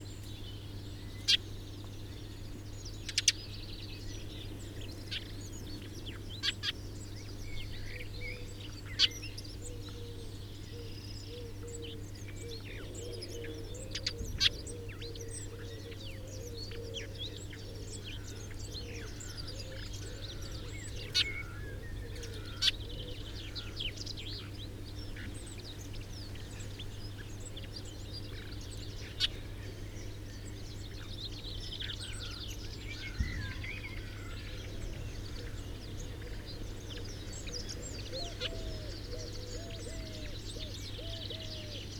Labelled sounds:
Eurasian Tree Sparrow (Passer montanus)
- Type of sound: call
- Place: Ryedale District (near Helperthorpe), North Yorkshire, England, United Kingdom
- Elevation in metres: 80
- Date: 2017-05-28 05:28